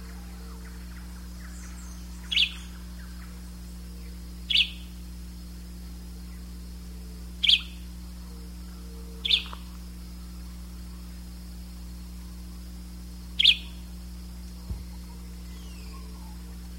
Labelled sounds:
Fawn-breasted Wren (Cantorchilus guarayanus)